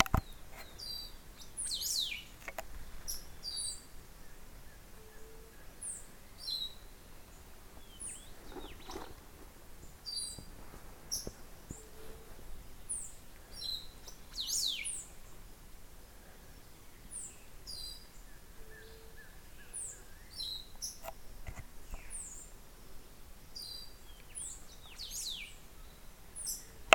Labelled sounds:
Black-cowled Saltator (Saltator nigriceps)
- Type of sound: song
- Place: Loja, Ecuador
- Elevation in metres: 2000
- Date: 2014-02-12 10:00